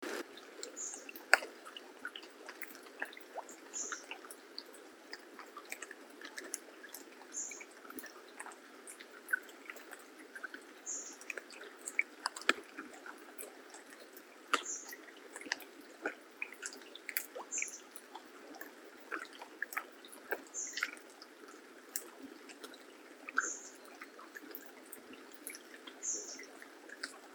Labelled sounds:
Spotted Flycatcher (Muscicapa striata)
- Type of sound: call
- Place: Augsburg, Siebentischwald, east of past Behringer Hof, Germany
- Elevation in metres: 500
- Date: 2017-08-16 06:30